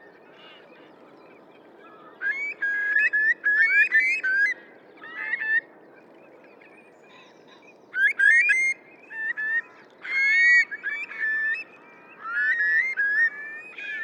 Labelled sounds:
Eurasian Curlew (Numenius arquata)